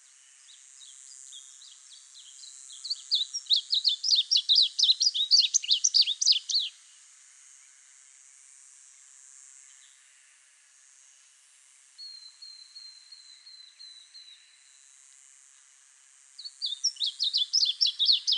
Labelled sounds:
Varied Bunting (Passerina versicolor)